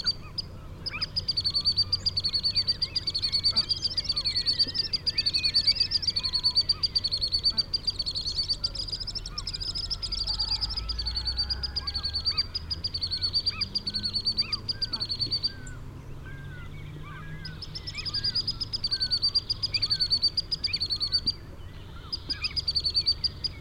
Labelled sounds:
Common Sandpiper (Actitis hypoleucos)